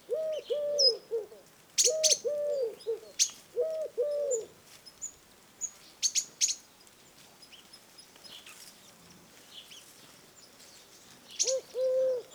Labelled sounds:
Eurasian Collared Dove (Streptopelia decaocto)